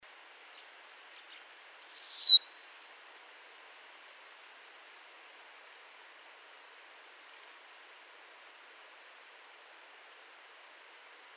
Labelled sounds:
Chestnut-bellied Mountain Tanager (Dubusia castaneoventris)
- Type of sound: song
- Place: Bosque Unchog, Huanuco, Peru
- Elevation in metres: 3300
- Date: 2009-12-12 09:40